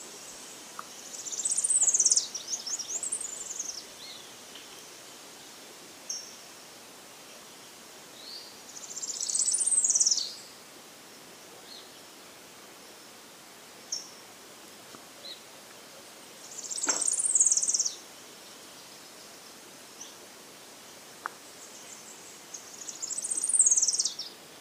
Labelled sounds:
Tropical Parula (Setophaga pitiayumi)
- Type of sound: song
- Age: adult
- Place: São José dos Campos, São Paulo, Brazil
- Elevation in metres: 1000
- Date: 2022-07-17 11:07